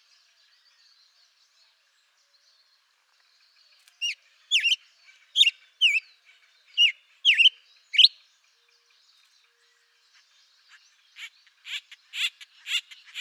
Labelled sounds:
Hepatic Tanager (Piranga hepatica)
- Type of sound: subsong